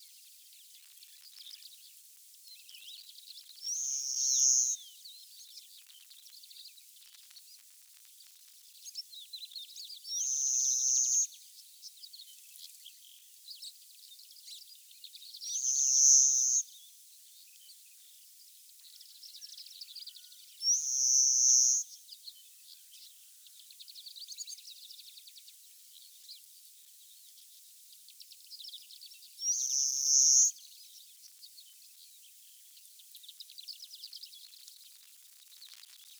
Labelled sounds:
Pale Rockfinch (Carpospiza brachydactyla)
- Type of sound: song